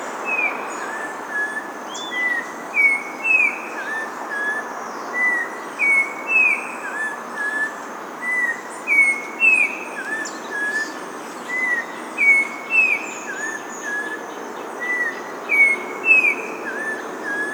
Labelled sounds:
Yellow-backed Oriole (Icterus chrysater)
- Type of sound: song
- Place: Metropolitan Park, Panama city, Panama
- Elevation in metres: 100
- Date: 2019-01-29 09:30